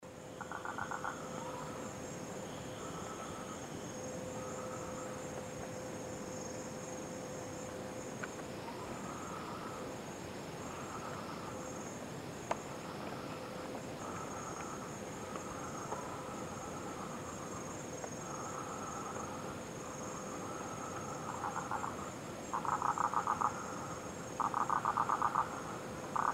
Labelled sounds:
Pepper Treefrog (Trachycephalus typhonius)
- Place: Amazonas, Benjamin Constant, Brazil
- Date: 1989-12-18 14:43
- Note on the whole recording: ID by Hoogmoed: Bufo typhonius